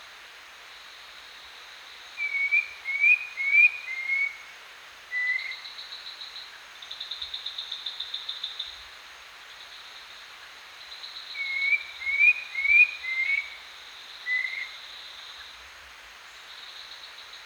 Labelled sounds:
Flutist Wren (Microcerculus ustulatus)
- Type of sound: song